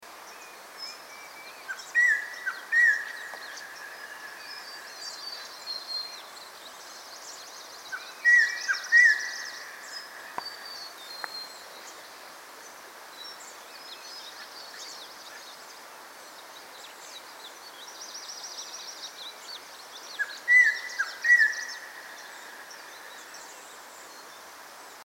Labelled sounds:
Giant Laughingthrush (Ianthocincla maxima)
- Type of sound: song
- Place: along S303 road, Balang Shan, Sichuan, China
- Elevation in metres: 3300
- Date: 2014-07-14 09:05
- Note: Unseen laughingthrush vocalising along road during cloudy weather. Fairly sure this is Giant Laughingthrush (otherwise only Elliott's may have been in the vicinity, but it sounds differently). Recorded with internal microphone of Edirol R09-HR